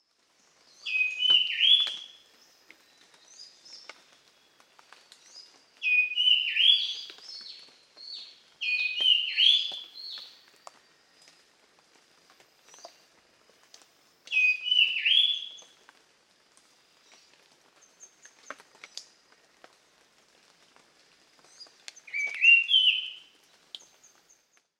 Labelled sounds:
White-chested Babbler (Pellorneum rostratum)
- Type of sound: song
- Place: near Nepenthes Camp, Maliau Basin, Sabah, Malaysia
- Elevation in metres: 1000
- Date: 2015-07-27 08:00